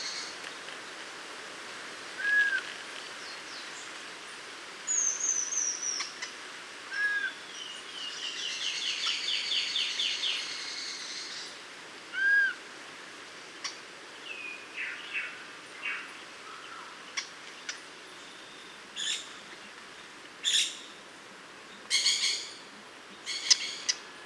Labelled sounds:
Swainson's Flycatcher (Myiarchus swainsoni)